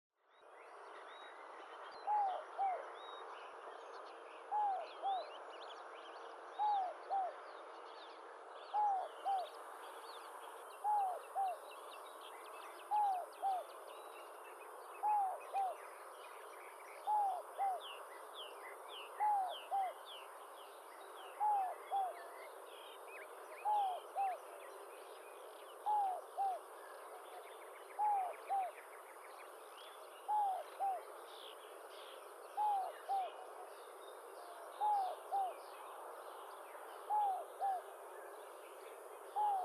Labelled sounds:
Inca Dove (Columbina inca)
- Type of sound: song
- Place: Santa Ana National Wildlife Refuge, Texas, United States
- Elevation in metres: 30
- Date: 2011-06-24 11:18